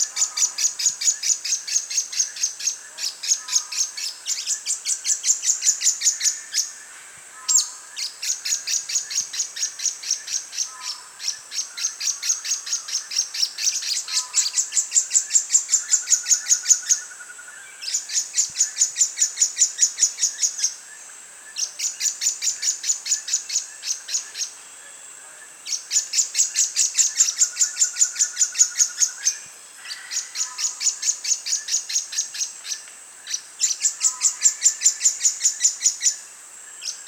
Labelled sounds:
Checker-throated Stipplethroat (Epinecrophylla fulviventris)
- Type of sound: call